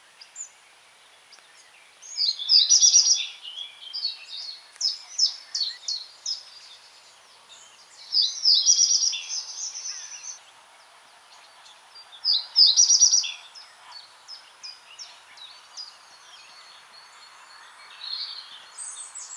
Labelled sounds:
Common Reed Bunting (Emberiza schoeniclus)
- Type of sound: song